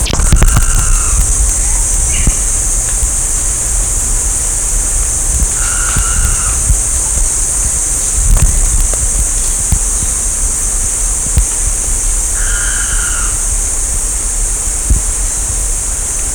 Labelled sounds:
Southern Bentbill (Oncostoma olivaceum)
- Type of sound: song
- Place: Canopy Tower, Panama
- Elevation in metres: 240
- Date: 2000-12-24